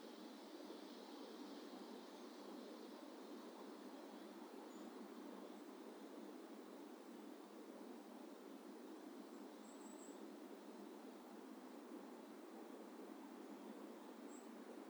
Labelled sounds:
Goldcrest (Regulus regulus)
- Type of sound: call